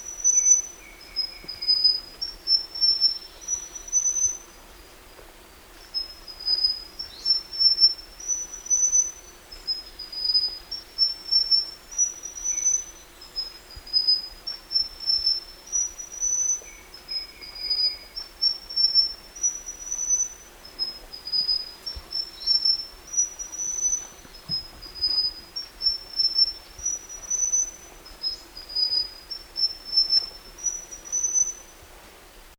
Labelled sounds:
Spotted Elachura (Elachura formosa)
- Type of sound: song